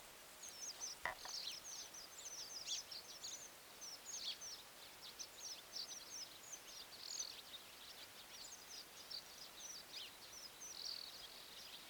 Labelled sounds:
Red Avadavat (Amandava amandava)
- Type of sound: call
- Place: Riyadh, Riyadh Province, Saudi Arabia
- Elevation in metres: 480
- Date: 2021-05-07 08:30